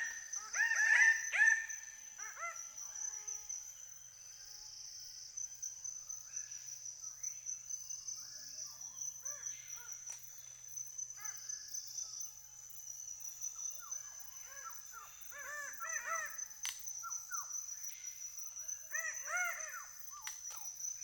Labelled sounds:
Red Bird-of-paradise (Paradisaea rubra)
- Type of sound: song